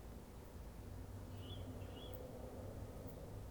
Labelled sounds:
Water Rail (Rallus aquaticus)
- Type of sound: nocturnal flight call
- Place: Otegem, Belgium
- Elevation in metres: 30
- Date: 2024-04-12 23:12